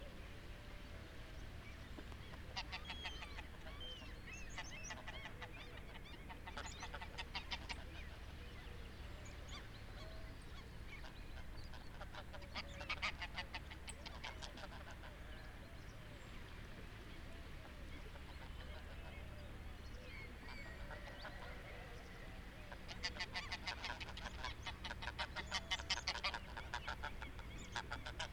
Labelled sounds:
Greylag Goose (Anser anser)
- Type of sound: call, flight call
- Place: Dervaig, Argyll and Bute, United Kingdom
- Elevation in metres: 0
- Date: 2015-04-17 06:50